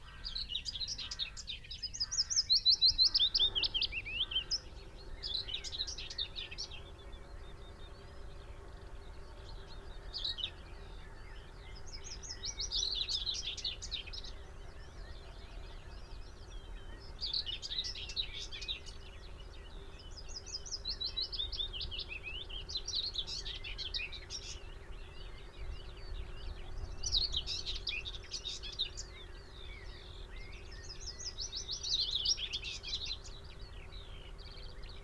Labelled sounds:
Willow Warbler (Phylloscopus trochilus)
- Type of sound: song